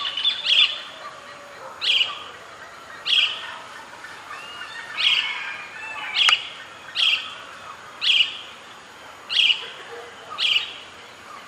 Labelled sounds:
Boat-billed Flycatcher (Megarynchus pitangua)